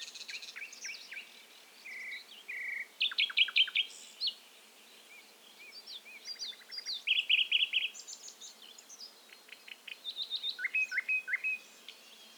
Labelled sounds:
Common Nightingale (Luscinia megarhynchos)
- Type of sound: song